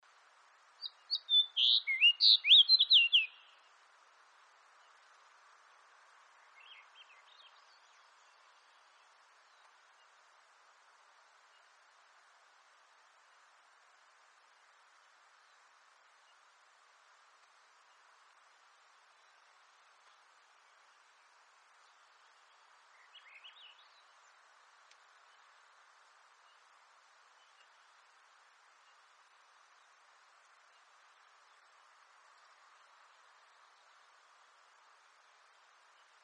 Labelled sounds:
Red Fox Sparrow (Passerella iliaca)
- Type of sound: song
- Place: Narvak Lake north, Gates of the Arctic National Preserve, AK, United States
- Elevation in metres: 180
- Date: 2014-06-26 20:07